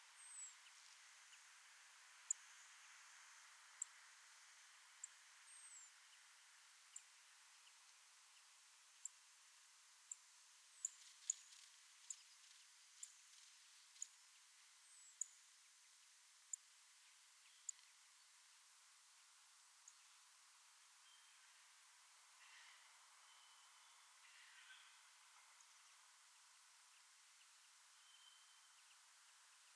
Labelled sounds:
Rustic Bunting (Emberiza rustica)
- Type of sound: call, flight call
- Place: Armorique Natural Regional Park (near Ouessant), Finistère, Bretagne, France
- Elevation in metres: 30
- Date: 2018-10-30 08:00